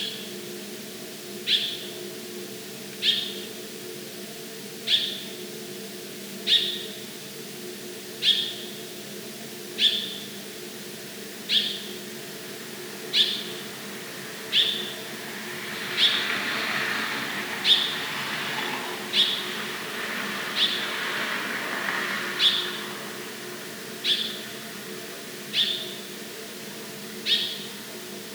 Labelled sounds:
Austral Thrush (Turdus falcklandii)